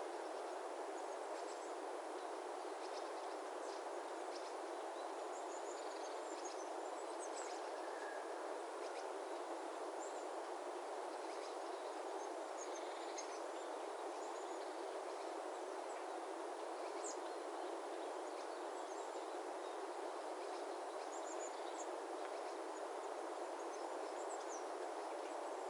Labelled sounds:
Long-tailed Tit (Aegithalos caudatus)